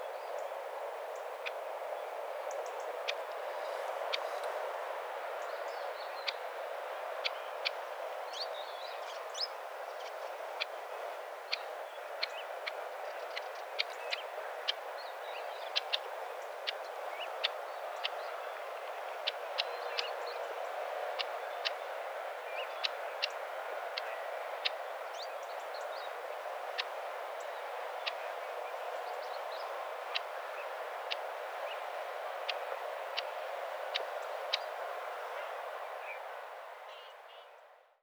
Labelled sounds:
Bluethroat (Luscinia svecica)
- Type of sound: alarm call
- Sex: male
- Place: Pêra, Silves, Faro, Portugal
- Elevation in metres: 0
- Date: 2022-12-19 08:30